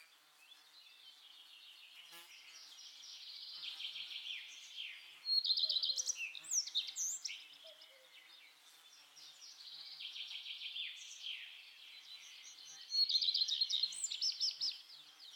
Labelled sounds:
Common Redstart (Phoenicurus phoenicurus)
- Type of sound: song